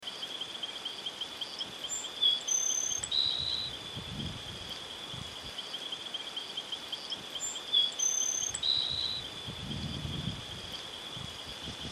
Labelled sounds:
Grassland Sparrow (Ammodramus humeralis)
- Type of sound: song
- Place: Minas Gerais, Brazil
- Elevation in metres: 400
- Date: 2012-11-11 09:30